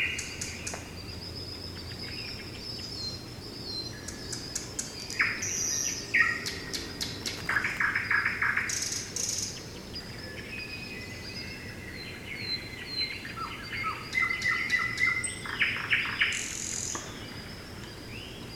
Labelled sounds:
Thrush Nightingale (Luscinia luscinia)
- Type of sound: song